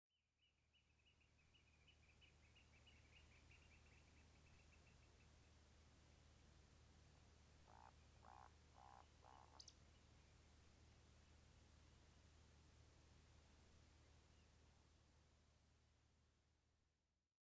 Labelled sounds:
Eurasian Woodcock (Scolopax rusticola)
- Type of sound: flight call
- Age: adult
- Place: Rùm, Highland Council, Scotland, United Kingdom
- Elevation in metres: 10
- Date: 2022-04-13 22:01